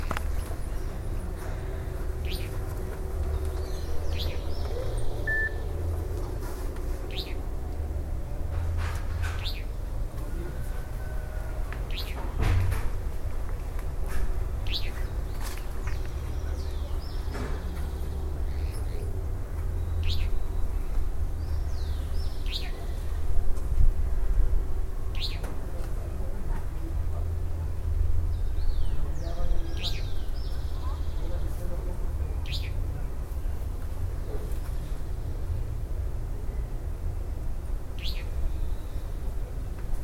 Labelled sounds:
Pied Water Tyrant (Fluvicola pica)
- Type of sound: song
- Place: Baeza, Napo, Ecuador
- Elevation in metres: 1900
- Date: 2015-09-15 09:42